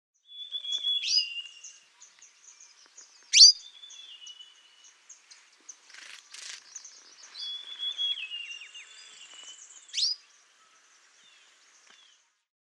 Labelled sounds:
Dark-rumped Rosefinch (Carpodacus edwardsii)
- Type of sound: call
- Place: Upper Mandala road, Arrunachal Pradesh, India
- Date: 2018-04-05 09:00
- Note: Single bird feeding on rhodondendrons